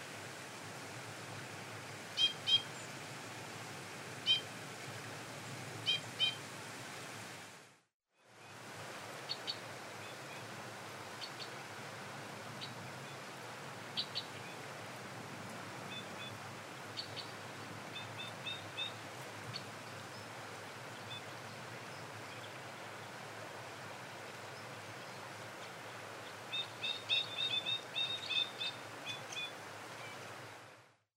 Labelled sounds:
Two-barred Crossbill (Loxia leucoptera)
- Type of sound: call